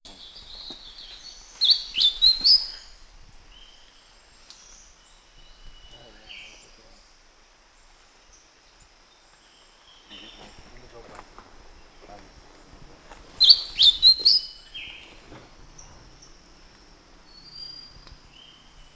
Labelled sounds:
Citrine Canary-flycatcher (Culicicapa helianthea)
- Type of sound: song
- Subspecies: helianthea
- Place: Lore Lindu National Park, Sulawesi, Indonesia
- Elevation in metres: 1900
- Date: 2010-08-20 08:30